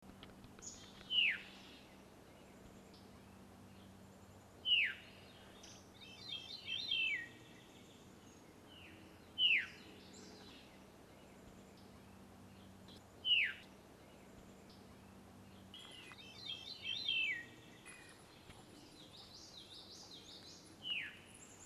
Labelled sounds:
Veery (Catharus fuscescens)
- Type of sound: call
- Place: Keene, NH, United States
- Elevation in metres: 148
- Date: 2010-07-03 08:30
- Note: Veery singing in the background